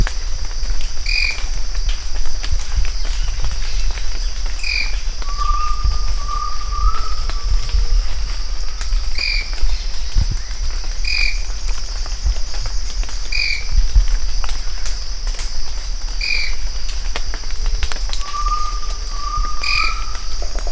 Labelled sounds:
Acre Tody-Tyrant (Hemitriccus cohnhafti)
- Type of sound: song
- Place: Assis Brasil, Assis Brasil, Acre, Brazil
- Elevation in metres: 240
- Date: 2012-06-13 15:30